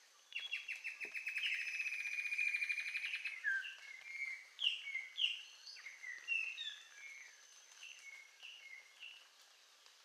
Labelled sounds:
Straight-billed Woodcreeper (Dendroplex picus)